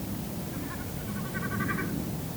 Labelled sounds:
Common Snipe (Gallinago gallinago)
- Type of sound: song
- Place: Vauhallan, Essonne, Île-de-France, France
- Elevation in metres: 140
- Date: 2021-04-02 19:00